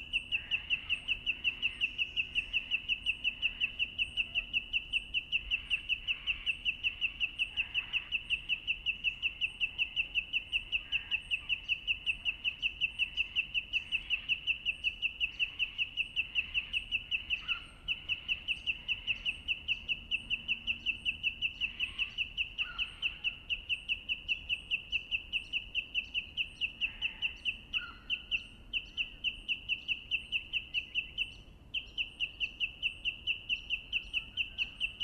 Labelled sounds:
White-throated Treecreeper (Cormobates leucophaea)
- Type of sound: Agitated Call